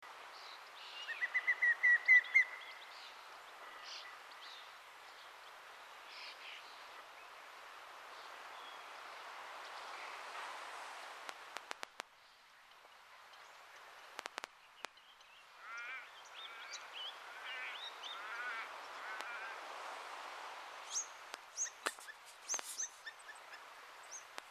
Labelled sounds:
Pallid Cuckoo (Cacomantis pallidus)
- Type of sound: song
- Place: South Bruny Island, TAS, Australia
- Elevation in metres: 5
- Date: 2009-11-06
- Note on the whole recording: Singing whilst being mobbed by a New Holland Honeyeater